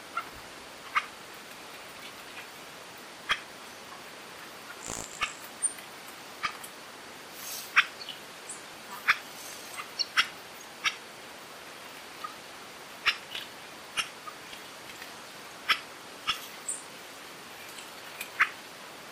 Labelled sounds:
Diademed Tanager (Stephanophorus diadematus)
- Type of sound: call
- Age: adult
- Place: Urupema. Pousada Rio dos Touros, Santa Catarina, Brazil
- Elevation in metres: 1400
- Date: 2022-05-12 13:51